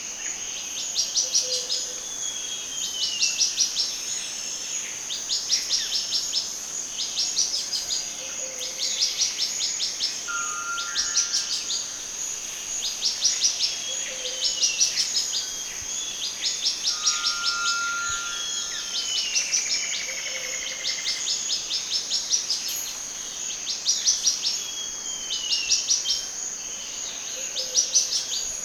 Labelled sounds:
Plain Xenops (Xenops minutus)
- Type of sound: song